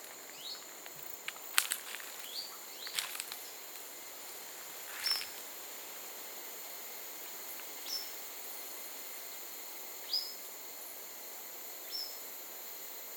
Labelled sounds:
Melanesian Whistler (Pachycephala chlorura)
- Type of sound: call